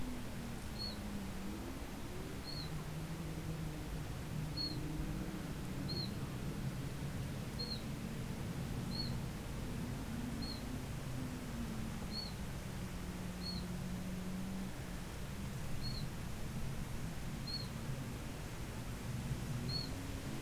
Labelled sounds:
Common Chiffchaff (Phylloscopus collybita)
- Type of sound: call
- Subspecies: tristis
- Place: Apaj, Ráckeve District, Pest County, Hungary
- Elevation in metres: 90
- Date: 2022-10-23 15:00
- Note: No modification. This tristis type bird was calling from low bushes alongside a canal